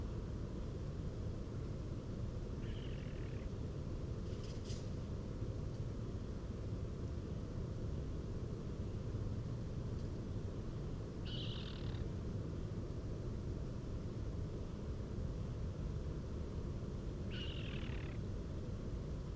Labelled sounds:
Water Rail (Rallus aquaticus)
- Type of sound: nocturnal flight call
- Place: Saint-Junien, Haute-Vienne, Nouvelle-Aquitaine, France
- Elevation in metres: 220
- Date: 2022-04-05 04:43
- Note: Thank you for your help